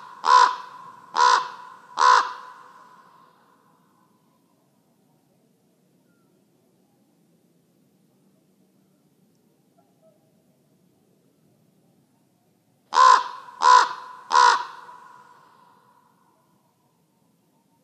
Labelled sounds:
Northern Raven (Corvus corax)
- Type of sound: call